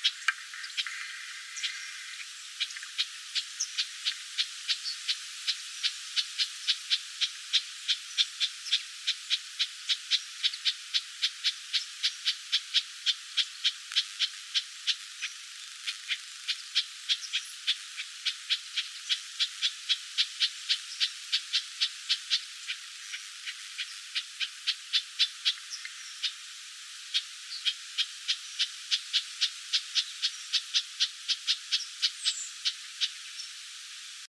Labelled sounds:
Garden Warbler (Sylvia borin)
- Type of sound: call